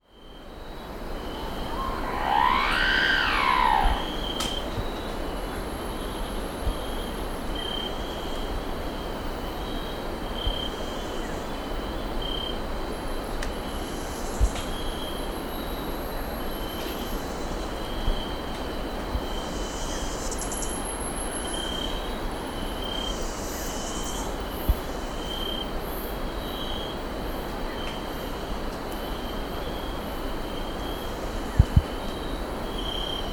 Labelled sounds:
Wattled Guan (Aburria aburri)
- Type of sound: song
- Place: Wildsumaco, 5km NW Guagua Sumaco, Napo, Ecuador
- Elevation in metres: 1400
- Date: 2022-10-14 05:28
- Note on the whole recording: Singing before sunrise